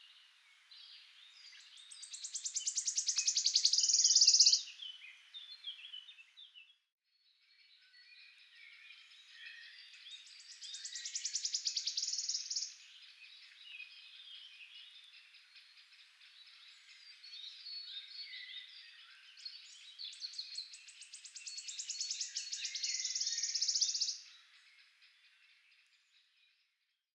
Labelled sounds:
Wood Warbler (Phylloscopus sibilatrix)
- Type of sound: song